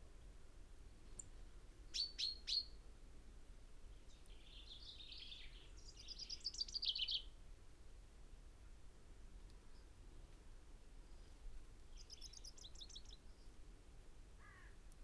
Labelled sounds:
Common Chaffinch (Fringilla coelebs)